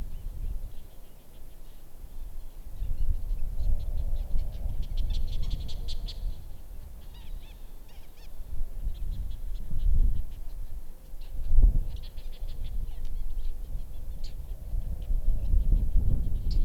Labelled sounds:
Barau's Petrel (Pterodroma baraui)
- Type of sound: call, song
- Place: Trois-Bassins, Saint-Paul, France
- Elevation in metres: 2900
- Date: 2015-01-23 20:21